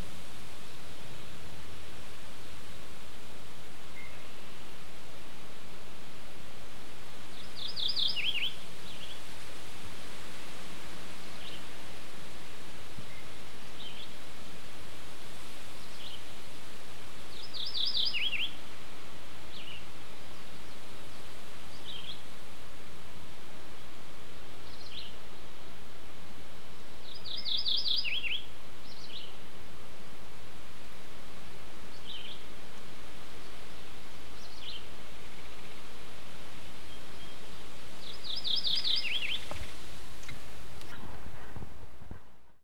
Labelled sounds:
Mourning Warbler (Geothlypis philadelphia)
- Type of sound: song